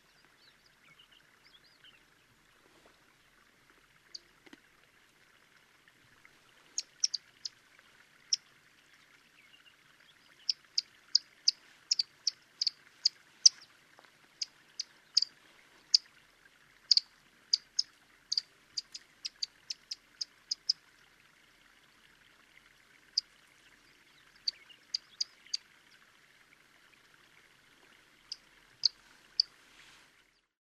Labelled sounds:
Andean Tit-Spinetail (Leptasthenura andicola)